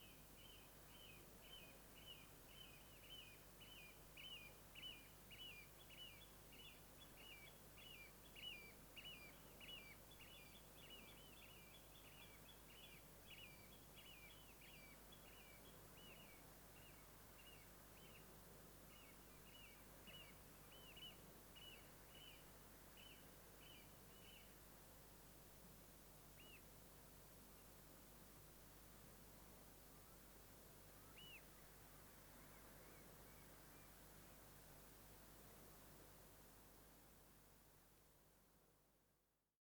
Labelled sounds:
Eurasian Oystercatcher (Haematopus ostralegus)